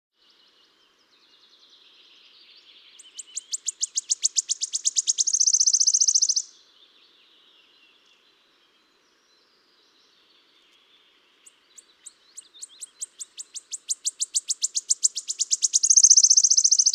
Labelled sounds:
Wood Warbler (Phylloscopus sibilatrix)
- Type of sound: song
- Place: Bergtäkten, Ransberg, Tibro Västergötland, Sweden
- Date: 2009-05-30